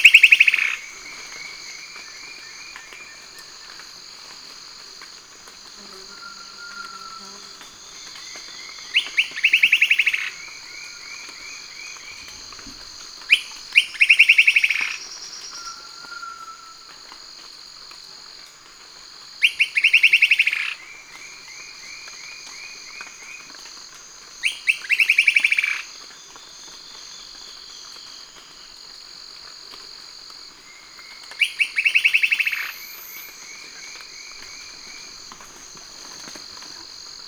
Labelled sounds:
Brown-rumped Foliage-gleaner (Automolus melanopezus)
- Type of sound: song